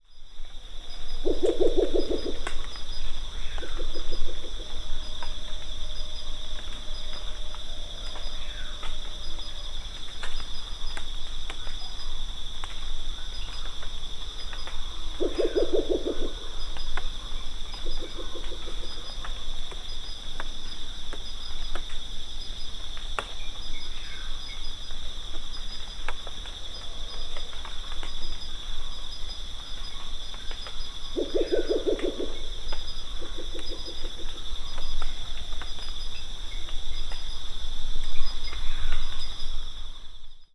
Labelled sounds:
Spectacled Owl (Pulsatrix perspicillata)
- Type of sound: song
- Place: Pooks Hill Lodge (near Springfield), Cayo District, Belize
- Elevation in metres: 90
- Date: 2023-04-21 04:36